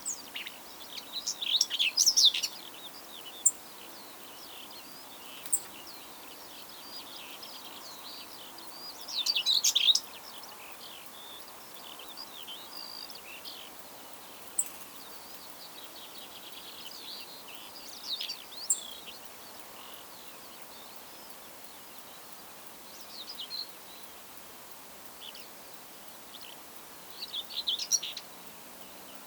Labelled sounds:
Song Thrush (Turdus philomelos)
- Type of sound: call